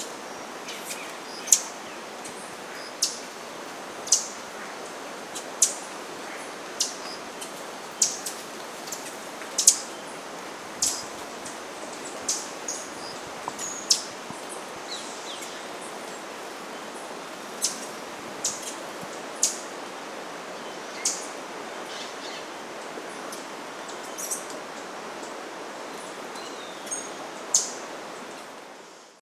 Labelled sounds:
Paradise Tanager (Tangara chilensis)
- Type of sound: call